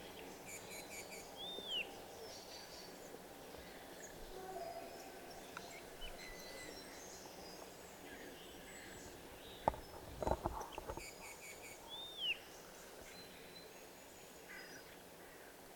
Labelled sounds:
Eurasian Bullfinch (Pyrrhula pyrrhula)
- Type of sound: song, subsong
- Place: Arrondissement Brussel-Hoofdstad (near Ukkel), Brussel, Belgium
- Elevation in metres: 80
- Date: 2022-01-22 11:30